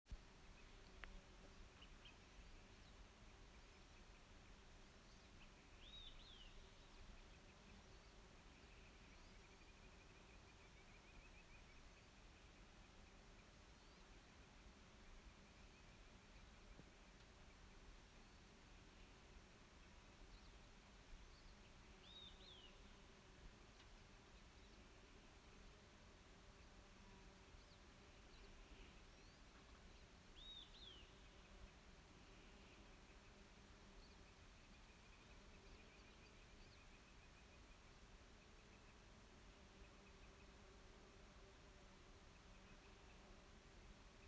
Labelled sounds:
Olive-sided Flycatcher (Contopus cooperi)
- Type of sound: call, duet
- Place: Hazelton, Kitimat-Stikine, British Columbia, Canada
- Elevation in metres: 900
- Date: 2022-07-30 12:20
- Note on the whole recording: The recording was not modified. Habitat: subalpine; Engleman Spruce-Subalpine Fir Forest ecosystem surrounding a clearcut. Behavior-the flycatcher remained inside the crown of a tall aspen tree inside a clearcut while a young Red-tailed Hawk hunted it. The hawk soon gave up its predatory plan. Nonetheless, I observed Olive-sided Flycatcher at every clearcut along this logging road